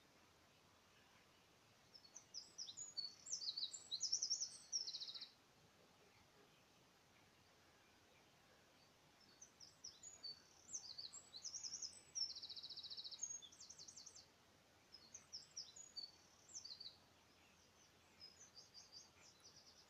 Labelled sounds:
Eurasian Wren (Troglodytes troglodytes)
- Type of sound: Song